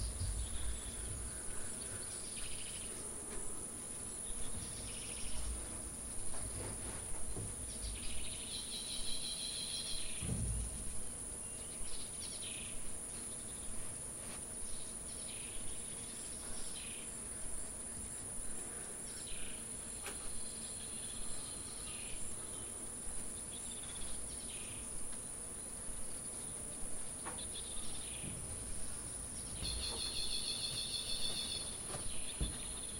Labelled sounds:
Chattering Cisticola (Cisticola anonymus)
- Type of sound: song